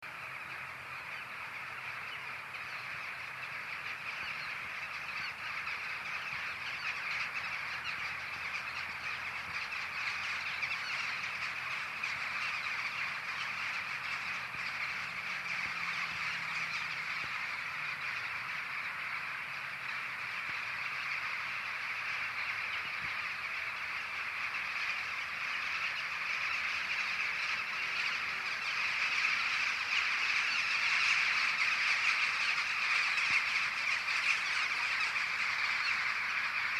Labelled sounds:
Western Jackdaw (Coloeus monedula)
- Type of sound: flight call
- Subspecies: spermologus
- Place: Gosforth Park, Northumberland, United Kingdom
- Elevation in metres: 55
- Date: 2010-10-24 18:00